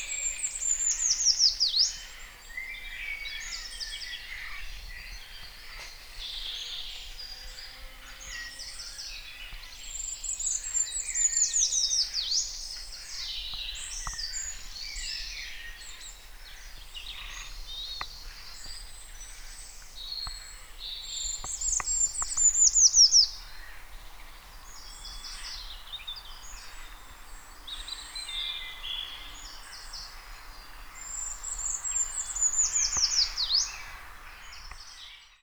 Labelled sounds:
Eurasian Treecreeper (Certhia familiaris)
- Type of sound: song